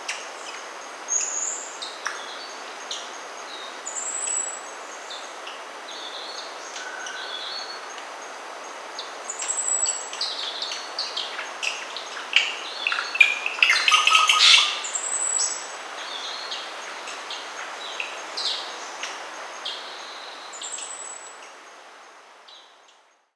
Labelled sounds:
Hair-crested Drongo (Dicrurus hottentottus)
- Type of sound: song